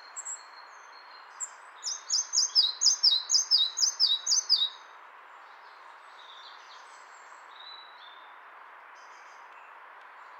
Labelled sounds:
Red-breasted Flycatcher (Ficedula parva)
- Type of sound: song